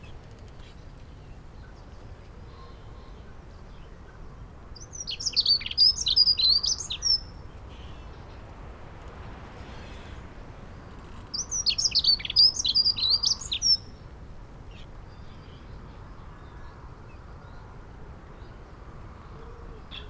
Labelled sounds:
Dunnock (Prunella modularis)
- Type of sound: song
- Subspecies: modularis
- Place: Ryedale District (near Helperthorpe), North Yorkshire, England, United Kingdom
- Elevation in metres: 80
- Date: 2019-03-09 06:16
- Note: Dunnock song ... not filtered ... pre-amped mics in SASS ... background noise ... taken from extended recording